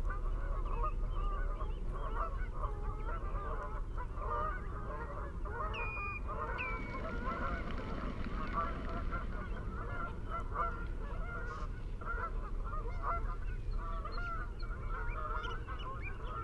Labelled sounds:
Canada Goose (Branta canadensis)
- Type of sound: call